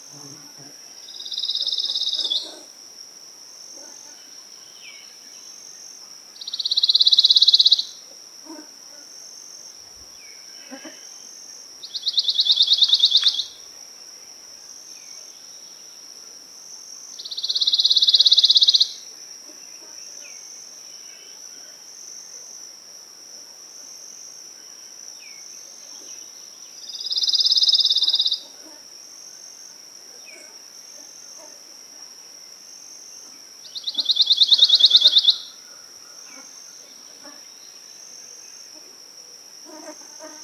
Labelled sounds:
Pine Warbler (Setophaga pinus)
- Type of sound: song
- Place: Mayo, Lafayette County, Florida, United States
- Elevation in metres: 10
- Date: 2016-05-01 08:00